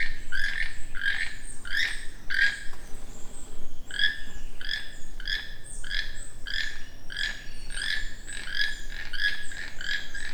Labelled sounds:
Keel-billed Toucan (Ramphastos sulfuratus)
- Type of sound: song